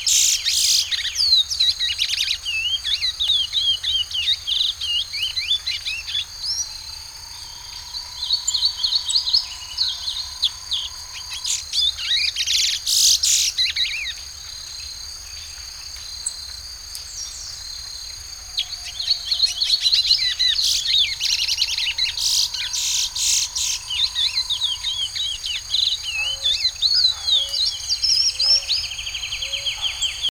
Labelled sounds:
Chestnut-bellied Seed Finch (Sporophila angolensis)